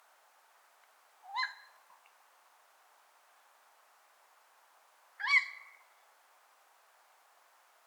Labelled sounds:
Tawny Owl (Strix aluco)
- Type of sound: call
- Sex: female
- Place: Bieszczadzki NP, Lesko County, Podkarpackie Voivodeship, Poland
- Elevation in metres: 750
- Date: 2020-05-18 23:00
- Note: male in the vicinity